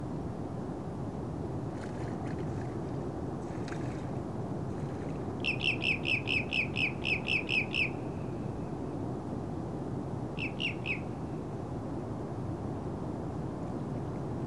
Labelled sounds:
Common Greenshank (Tringa nebularia)
- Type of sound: alarm call
- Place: Ballyvoge, Cork, County Cork, Ireland
- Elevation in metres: 50
- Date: 2022-03-17 06:30